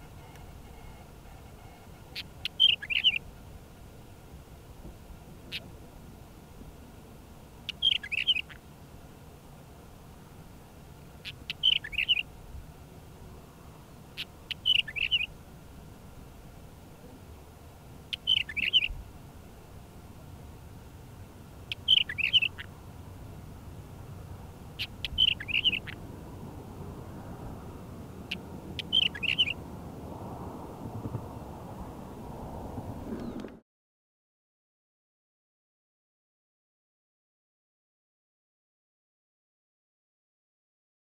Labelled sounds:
Mourning Wheatear (Oenanthe lugens)
- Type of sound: song